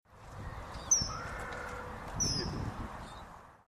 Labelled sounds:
Common Kingfisher (Alcedo atthis)
- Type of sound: flight call
- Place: Genneper Parken, Eindhoven, Noord-Brabant, Netherlands
- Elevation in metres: 20
- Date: 2020-03-14 10:38